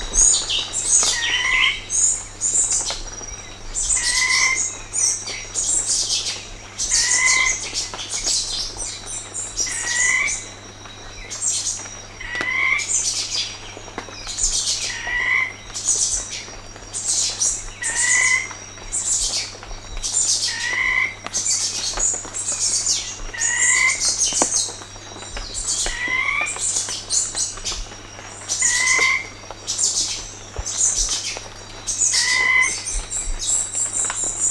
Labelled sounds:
Ruddy Foliage-gleaner (Clibanornis rubiginosus)
- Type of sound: song
- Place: Bilsa Research Station, Ecuador
- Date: 2002-10-13 07:00
- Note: Perch height 1 m. Distance to mike: 5 m. Response to playback. Bird approached on playback. series of songs after playback, race nigricauda pres.. Habitat: Evergreen foothill forest, Secondary growth, Roadside. Ref: EC06B065